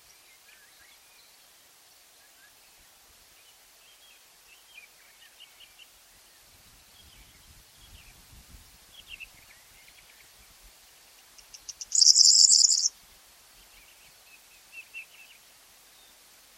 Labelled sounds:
Corn Bunting (Emberiza calandra)
- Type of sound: song